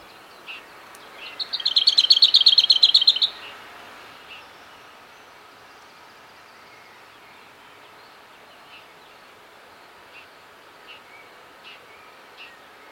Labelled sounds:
Lesser Whitethroat (Curruca curruca)
- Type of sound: song
- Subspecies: curruca
- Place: Riehen, Chrischonaweg (near Riehen), Basel-Stadt, Basel City, Switzerland
- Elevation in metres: 320
- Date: 2022-05-18 06:50